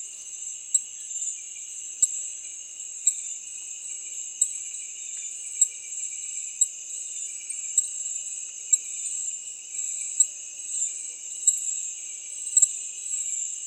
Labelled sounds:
Rufous-sided Broadbill (Smithornis rufolateralis)
- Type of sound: song